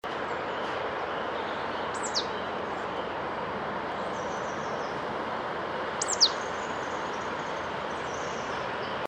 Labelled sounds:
Marsh Tit (Poecile palustris)
- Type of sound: call
- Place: Tandridge District (near Tatsfield), Surrey, England, United Kingdom
- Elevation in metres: 140
- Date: 2016-03-30 12:00